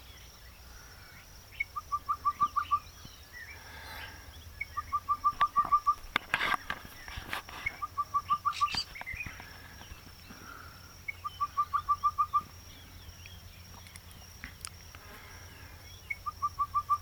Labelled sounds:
Olive Bushshrike (Chlorophoneus olivaceus)
- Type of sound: song